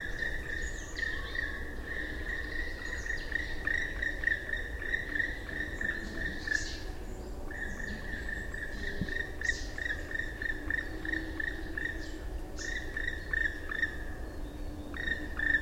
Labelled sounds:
Black Woodpecker (Dryocopus martius)
- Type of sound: call, song
- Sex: male
- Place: Martigny-le-Comte, Saône-et-Loire, Bourgogne Franche-Comté, France
- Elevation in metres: 340
- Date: 2016-10-07 07:30